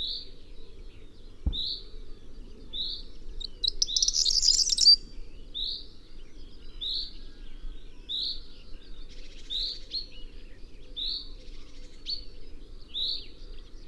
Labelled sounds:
Corn Bunting (Emberiza calandra)
- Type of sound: song